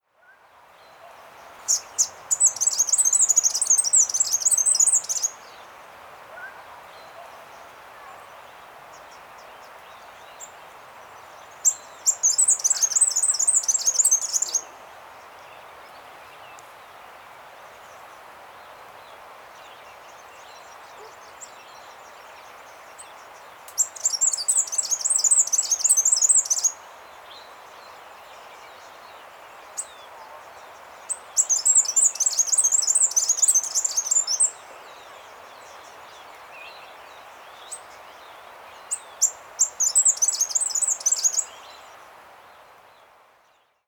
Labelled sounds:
Southern Double-collared Sunbird (Cinnyris chalybeus)
- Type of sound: song
- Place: Kirstenbosch, Cape Town, South Africa
- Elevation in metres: 140
- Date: 2012-09-24